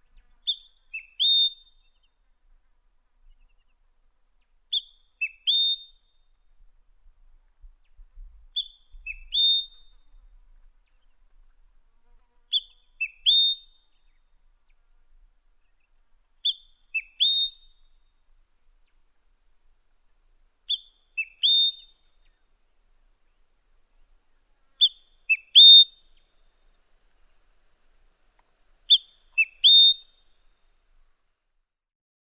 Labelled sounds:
Southern Scrub Robin (Drymodes brunneopygia)
- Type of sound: song